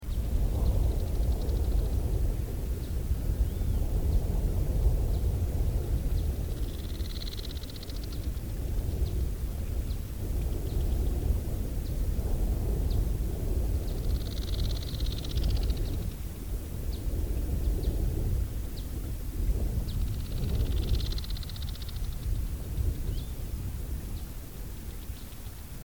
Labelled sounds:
Striated Earthcreeper (Geocerthia serrana)
- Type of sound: song
- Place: Cruz Conga, Cajamarca, Peru
- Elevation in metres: 3150
- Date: 2005-03-13 14:00
- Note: Sorry for the weak recording